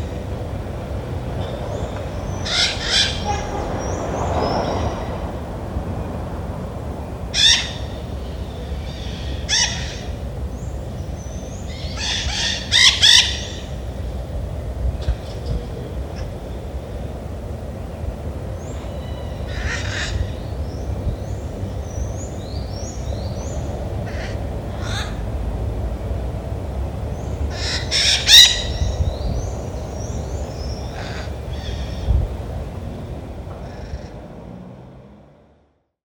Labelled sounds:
Red-shouldered Macaw (Diopsittaca nobilis)
- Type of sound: call